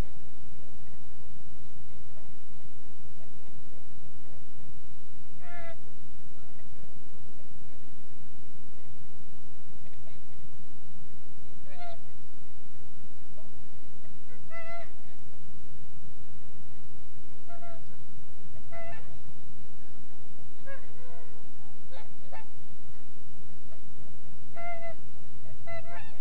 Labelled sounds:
Whooper Swan (Cygnus cygnus)
- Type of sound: nocturnal flight call